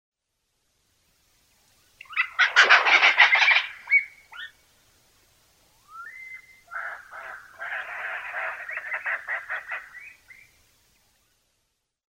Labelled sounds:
Chaco Chachalaca (Ortalis canicollis)
- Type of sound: call
- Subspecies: canicollis
- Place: Reserva El Bagual, Formosa, Argentina